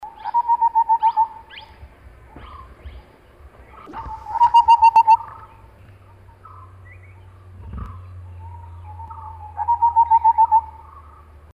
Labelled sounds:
Indian Scimitar Babbler (Pomatorhinus horsfieldii)
- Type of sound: call
- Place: Jamboti, Belgaum, Karnataka, India
- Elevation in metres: 850
- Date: 2006-12-02 16:30
- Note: Two bird communicating each other. This species always found in pair or small parties and very talkative all over the year